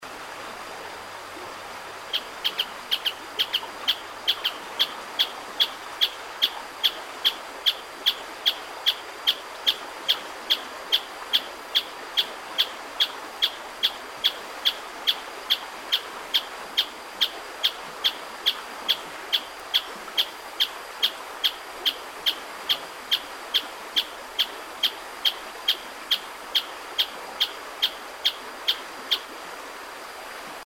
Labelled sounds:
Diamantina Tapaculo (Scytalopus diamantinensis)
- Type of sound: song
- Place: Ibicoara, Chapada Diamantina, Bahia, Brazil
- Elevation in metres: 1000
- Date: 2008-04-03 09:00